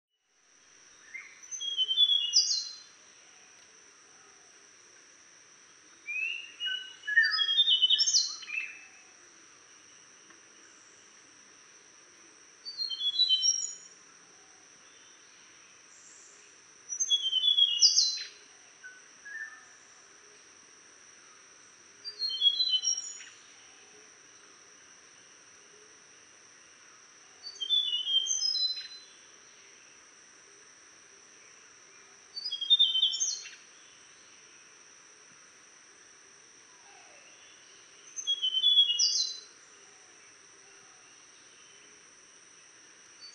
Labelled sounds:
Tickell's Blue Flycatcher (Cyornis tickelliae)
- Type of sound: song
- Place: Kitulgala village area, Sri Lanka
- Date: 2016-03-21 7:00